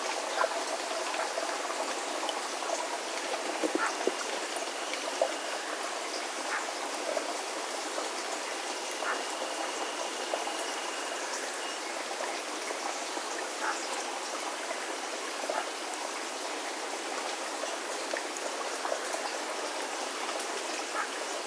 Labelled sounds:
Olive-flanked Ground Robin (Cossypha anomala)
- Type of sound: call
- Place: Dibililo camp, Mafwemiro forest, Mpwapwa, Dodoma Region, Tanzania
- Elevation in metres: 1972
- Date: 2019-06-22 18:39